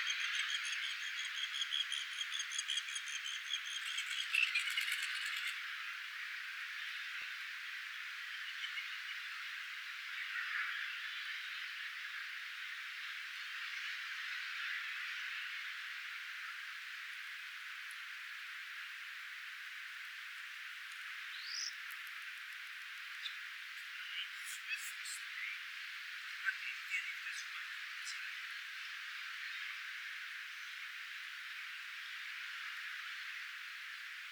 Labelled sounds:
Red-billed Tropicbird (Phaethon aethereus)
- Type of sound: flight call